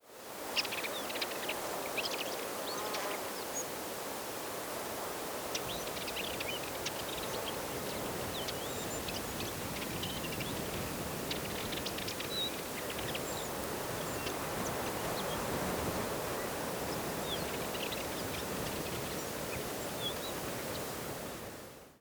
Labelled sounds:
Tristram's Warbler (Curruca deserticola)
- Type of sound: subsong
- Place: Douz, Kebili, Tunisia
- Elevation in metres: 50
- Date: 2016-02-14 11:05